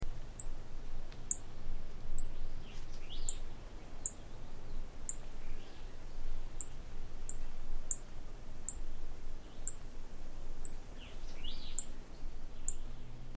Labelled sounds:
Greater Antillean Bullfinch (Melopyrrha violacea)
- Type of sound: alarm call
- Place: Andros, Bahamas
- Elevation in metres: 0
- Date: 2010-04-25